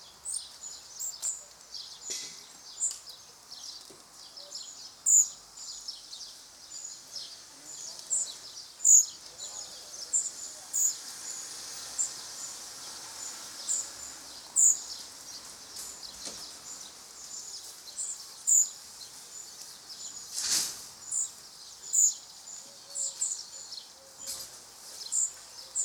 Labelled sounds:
Mediterranean Flycatcher (Muscicapa tyrrhenica)
- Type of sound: call